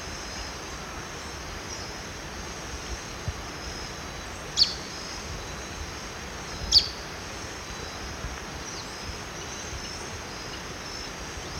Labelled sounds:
Social Flycatcher (Myiozetetes similis)
- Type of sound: call